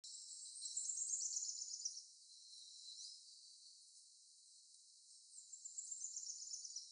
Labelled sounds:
Tropical Parula (Setophaga pitiayumi)
- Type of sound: song
- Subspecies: pacifica
- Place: Loja, Ecuador
- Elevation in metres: 480
- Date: 2014-04-18 07:00